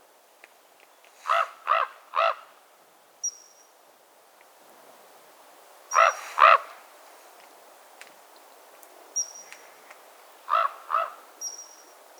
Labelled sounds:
Northern Raven (Corvus corax)
- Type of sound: flight call
- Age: adult
- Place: Tiffany Lake, Okanogan County, Washington, United States
- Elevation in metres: 2000
- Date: 2020-06-15 9:15
- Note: Bird in high alpine burned area near a lake